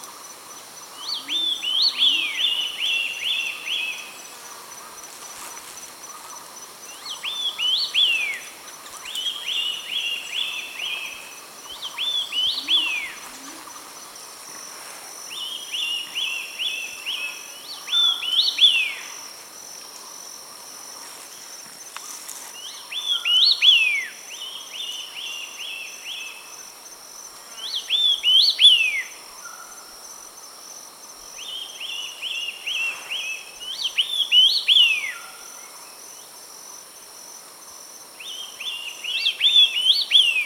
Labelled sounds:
Vietnamese Cutia (Cutia legalleni)
- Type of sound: song
- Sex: male
- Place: Phường 4 (near Thành phố Đà Lạt), Thành phố Đà Lạt, Lâm Đồng, Vietnam
- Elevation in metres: 1400
- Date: 2018-03-27 16:30
- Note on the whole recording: One male together with female, replying to second bird in distance. In broadleaf tree on mixed pine-broadleaf forest ridge